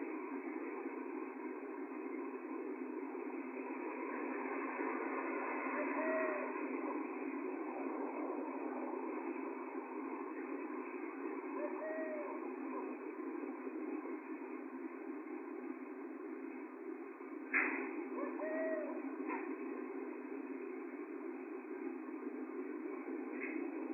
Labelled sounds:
Eurasian Collared Dove (Streptopelia decaocto)
- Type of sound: song